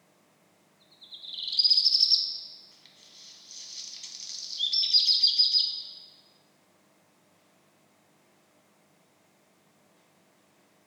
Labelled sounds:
Black Redstart (Phoenicurus ochruros)
- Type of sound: song